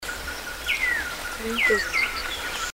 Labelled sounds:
African Emerald Cuckoo (Chrysococcyx cupreus)
- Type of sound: song
- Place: Lake Barombi Mbo, Cameroon
- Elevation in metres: 700
- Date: 2012-03-28
- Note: Singing from a distant tree behind the village